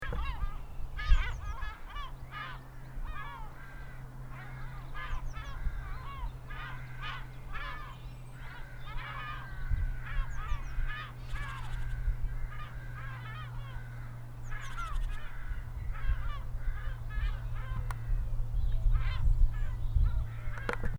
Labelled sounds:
Lesser Black-backed Gull (Larus fuscus)
- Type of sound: call, flight call
- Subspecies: graellsii
- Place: Craven District (near Austwick), North Yorkshire, England, United Kingdom
- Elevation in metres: 150
- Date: 2019-04-19 09:30
- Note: Calls from birds migrating through valley